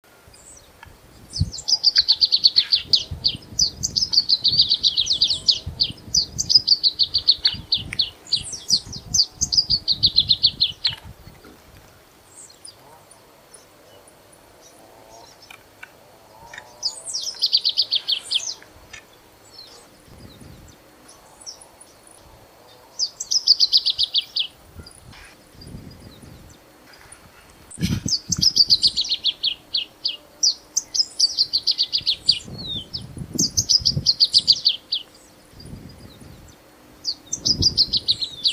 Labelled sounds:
Southern Yellowthroat (Geothlypis velata)
- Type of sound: song
- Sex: male
- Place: Cocalzinho de Goiás, Goiás, Parque Estadual dos Pirineus, Brazil
- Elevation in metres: 800
- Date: 2018-03-30 7:18